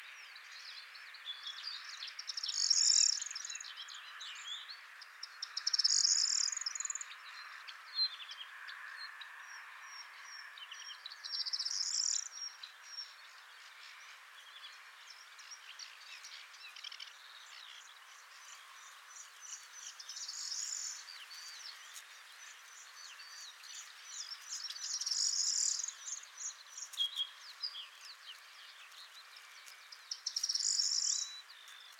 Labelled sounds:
Corn Bunting (Emberiza calandra)
- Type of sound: song
- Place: Brunehaut, Hainaut, Wallonie, Belgium
- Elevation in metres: 50
- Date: 2021-04-23 08:36
- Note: Same bird as XC642722